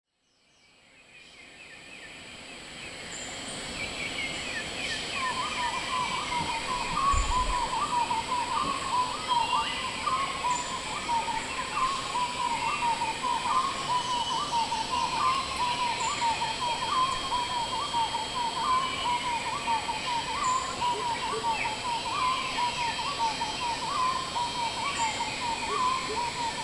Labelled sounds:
Spotted Wood Quail (Odontophorus guttatus)
- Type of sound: song
- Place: Montaña La Estrechura o Crudeza, Guata, Olancho, Honduras
- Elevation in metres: 1400
- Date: 2013-05-04 06:00